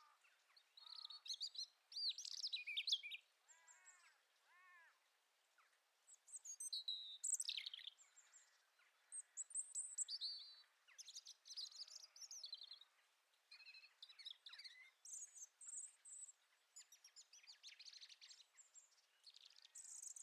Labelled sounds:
European Robin (Erithacus rubecula)